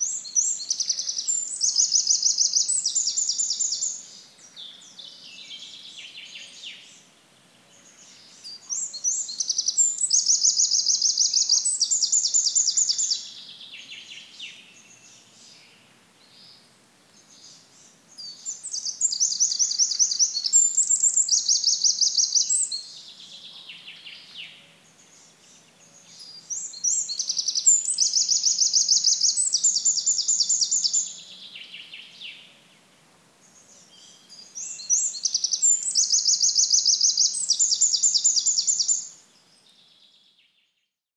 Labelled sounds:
Eurasian Wren (Troglodytes troglodytes)
- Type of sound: song